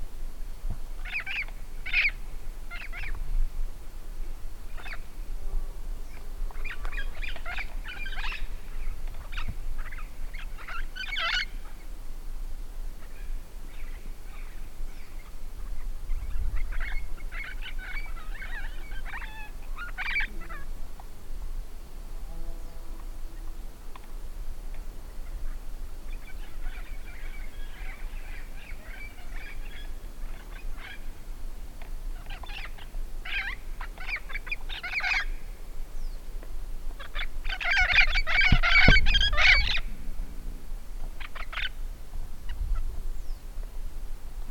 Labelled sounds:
Scaly-naped Amazon (Amazona mercenarius)
- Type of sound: flight call